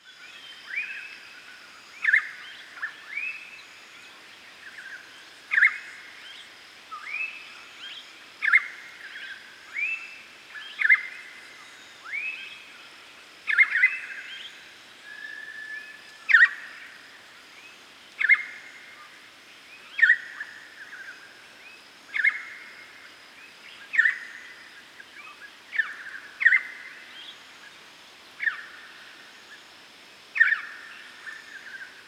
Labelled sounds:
Little Friarbird (Philemon citreogularis)
- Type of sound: call
- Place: Mount Carbine, Queensland, Australia
- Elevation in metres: 360
- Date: 2013-11-27 07:30